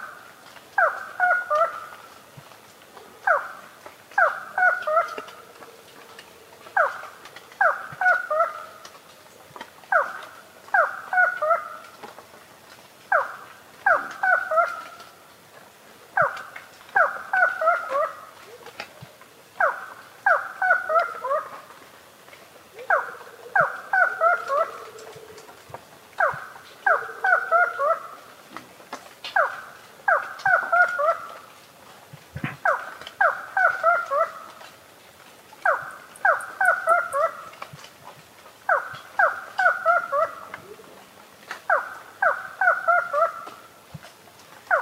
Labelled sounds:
Cryptic Forest Falcon (Micrastur mintoni)
- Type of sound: song